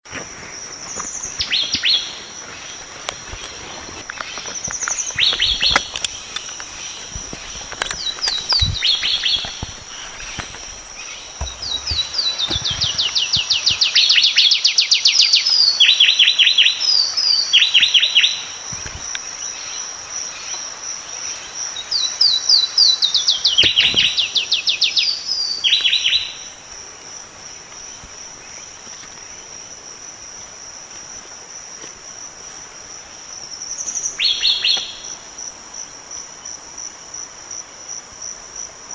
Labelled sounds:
Bay Wren (Cantorchilus nigricapillus)
- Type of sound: song
- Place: El Paujil Bird Reserve, Dept of Boyaca and Santander, Colombia
- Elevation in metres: 200
- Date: 2012-08-15 10:33